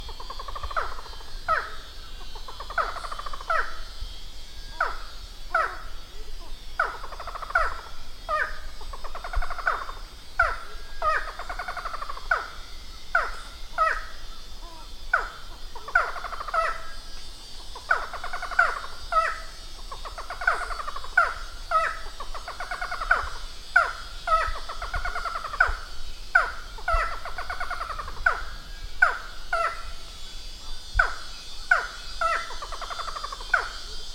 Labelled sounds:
Cryptic Forest Falcon (Micrastur mintoni)
- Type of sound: call, song
- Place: Ipiranga do Norte, Mato Grosso. Rio verde, Brazil
- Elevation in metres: 340
- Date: 2021-10-10 05:30